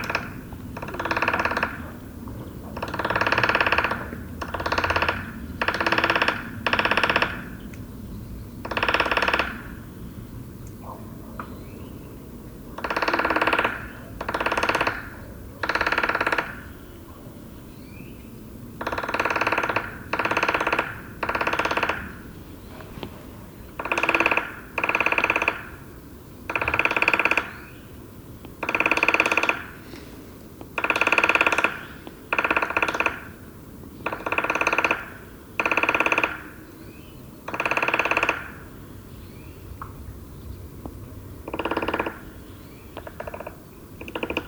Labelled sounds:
Lesser Spotted Woodpecker (Dryobates minor)
- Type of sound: drumming